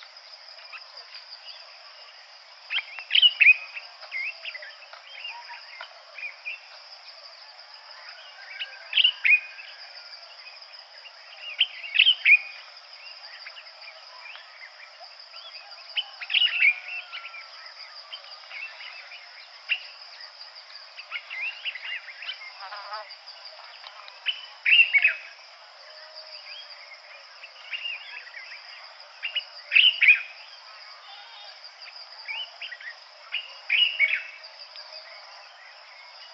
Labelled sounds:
Dark-capped Bulbul (Pycnonotus tricolor)